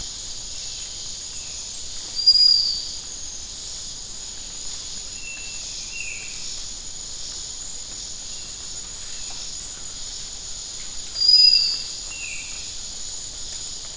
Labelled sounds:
Berlepsch's Tinamou (Crypturellus berlepschi)
- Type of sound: song
- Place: Silanche Bird Sanctuary, Ecuador
- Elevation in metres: 400
- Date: 2022-01-22 08:20